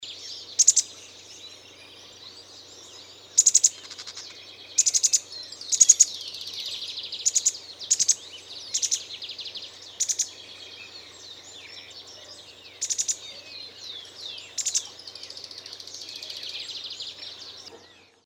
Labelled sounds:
Sharp-tailed Streamcreeper (Lochmias nematura)
- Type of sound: call
- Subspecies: nematura
- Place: Cunha. Sítio Paraitinga, Brazil
- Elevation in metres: 780
- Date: 2002-12-31 05:27